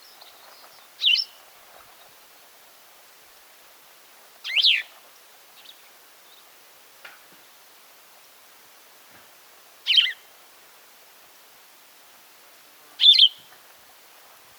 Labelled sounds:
Plumbeous Vireo (Vireo plumbeus)
- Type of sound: song